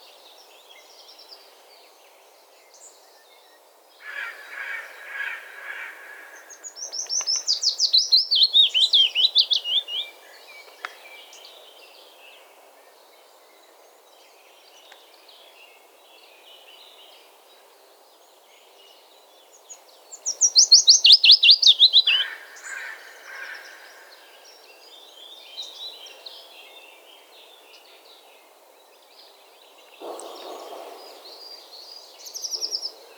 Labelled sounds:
Willow Warbler (Phylloscopus trochilus)
- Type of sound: song